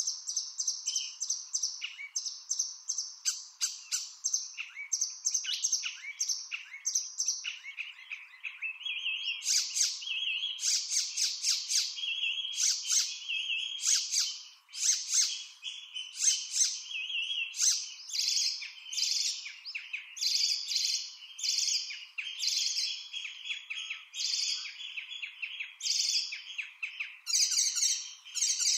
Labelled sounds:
Icterine Warbler (Hippolais icterina)
- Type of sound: song